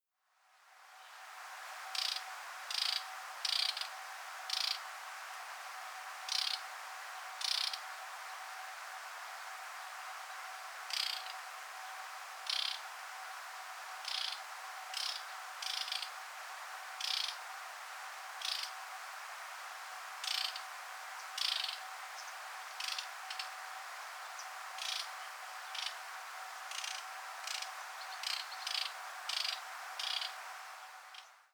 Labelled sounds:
Oriental Reed Warbler (Acrocephalus orientalis)
- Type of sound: alarm call, call
- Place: 'Prison Trees', Nanpu, Tangshan, Hebei Province, China
- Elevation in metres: 0
- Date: 2018-05-30 10:30